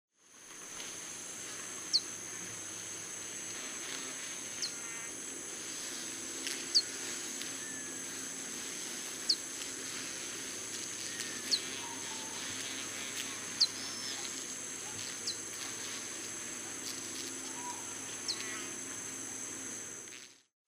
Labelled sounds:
Ruby-topaz Hummingbird (Chrysolampis mosquitus)
- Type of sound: call
- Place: Sabanitas, Inirida, Guainia, Colombia
- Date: 2021-11-22 16:00